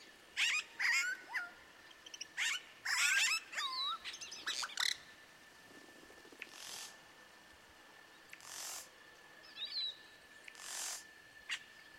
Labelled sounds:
Yellow-rumped Cacique (Cacicus cela)
- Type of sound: call, song
- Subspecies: cela
- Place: Saül, French Guiana
- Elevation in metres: 220
- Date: 2017-08-27 12:00